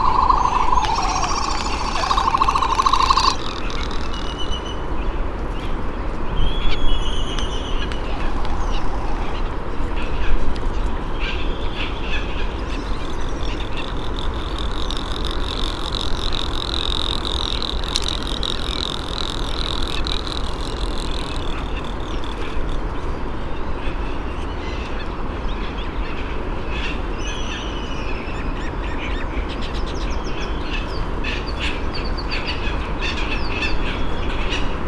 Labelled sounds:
Great Frigatebird (Fregata minor)